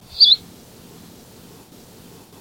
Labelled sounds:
Common Chiffchaff (Phylloscopus collybita)
- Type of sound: call
- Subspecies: abietinus
- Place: Vuontee, Laukaa, Central Finland, Finland
- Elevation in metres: 90
- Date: 2011-08-24 07:00